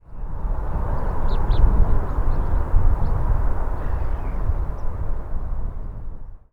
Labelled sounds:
Richard's Pipit (Anthus richardi)
- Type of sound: flight call
- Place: Filey, North Yorkshire, United Kingdom
- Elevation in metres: 50
- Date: 2022-01-21 11:30